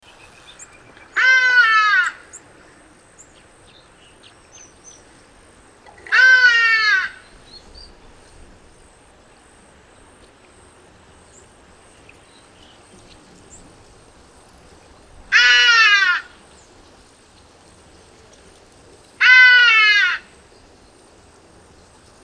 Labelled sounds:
Hadada Ibis (Bostrychia hagedash)
- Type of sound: call
- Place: Baro River, 3 km east of Gambela, Ethiopia
- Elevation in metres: 440
- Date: 2014-12-14 17:00